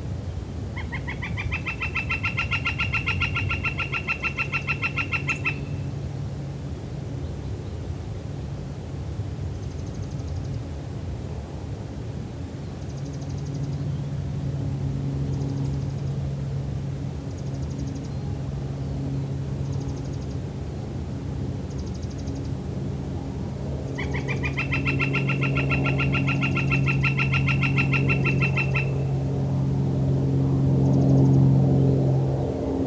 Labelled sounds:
Northern Flicker (Colaptes auratus)
- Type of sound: call